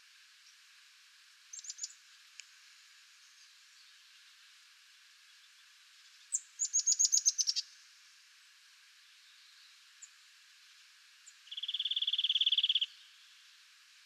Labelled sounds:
Bridled Titmouse (Baeolophus wollweberi)